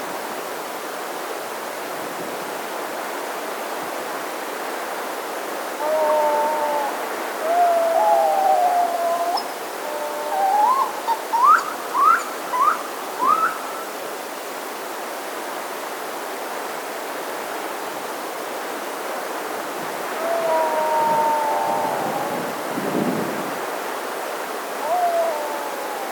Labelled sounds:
Zino's Petrel (Pterodroma madeira)